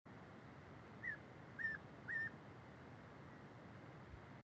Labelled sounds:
Tawny Antpitta (Grallaria quitensis)
- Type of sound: song
- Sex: male
- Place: Azuay, Ecuador
- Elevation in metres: 3800
- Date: 2018-11-03 10:00